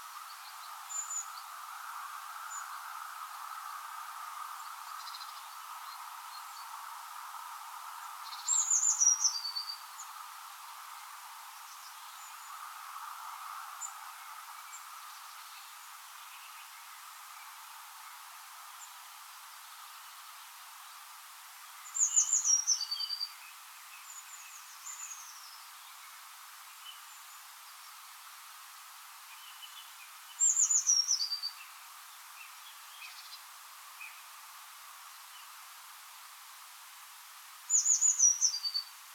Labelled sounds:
Eurasian Blue Tit (Cyanistes caeruleus)